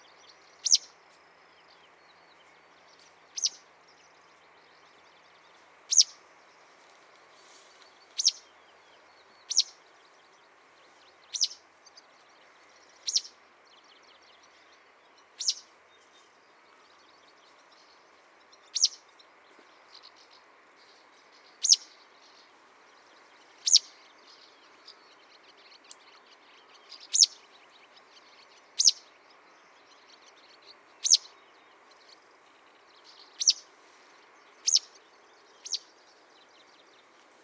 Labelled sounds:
Citrine Wagtail (Motacilla citreola)
- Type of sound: alarm call, flight call
- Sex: female
- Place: Slyudyansky District, Irkutsk Oblast, Russian Federation
- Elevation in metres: 460
- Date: 2019-06-27 18:00